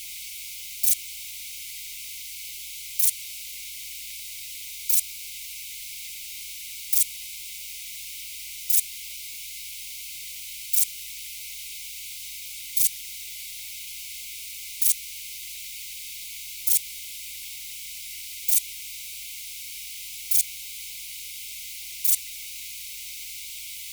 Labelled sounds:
Maquis Bush-cricket (Rhacocleis silvestrii)
- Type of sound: calling song